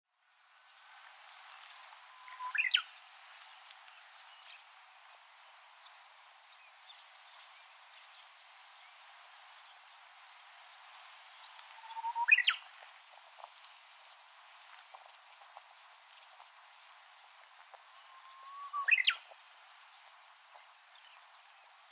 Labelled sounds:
Manchurian Bush Warbler (Horornis canturians)
- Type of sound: alarm call, song
- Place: Cape Nanhui, China
- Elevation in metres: 0
- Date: 2020-05-03 10:00